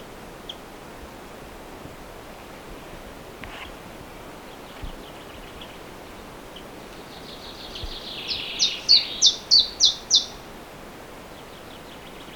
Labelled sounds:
Iberian Chiffchaff (Phylloscopus ibericus)